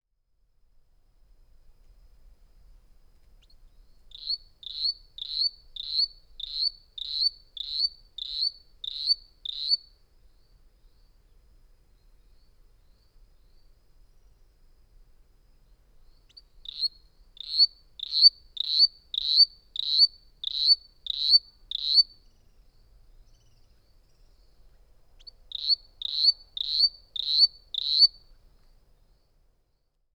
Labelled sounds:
Dalat Bush Warbler (Locustella idonea)
- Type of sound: song
- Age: adult
- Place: Ho Tuyen Lam, Da Lat, Vietnam
- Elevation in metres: 1400
- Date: 2024-01-04 17:30